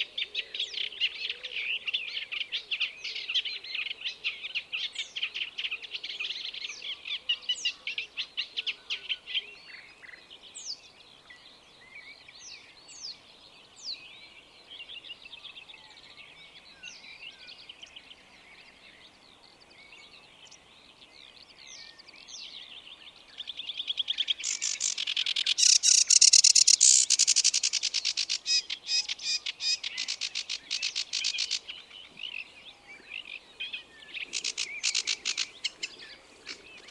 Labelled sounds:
Sedge Warbler (Acrocephalus schoenobaenus)
- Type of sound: song